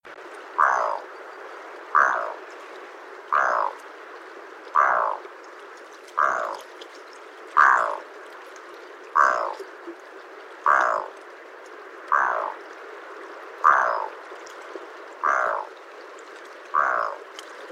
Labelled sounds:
Black-throated Loon (Gavia arctica)
- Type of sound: begging call
- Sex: male
- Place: Børselvfjellet, Lebesby, Finnmark, Norway
- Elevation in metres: 160
- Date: 2016-06-30 14:00
- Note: Male calling partner on nest and she brought the 1-day old chick into the water for the first time and never to enter again till next year. 5db Noise reduction due to windy conditions on the mountain. Zoom H5 and Telinga stereo mic in parabola